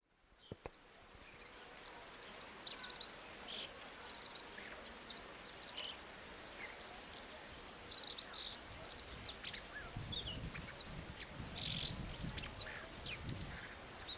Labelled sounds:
Radde's Accentor (Prunella ocularis)
- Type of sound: call, song
- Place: Wadi Shees Park, United Arab Emirates
- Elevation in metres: 480
- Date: 2022-02-14 09:00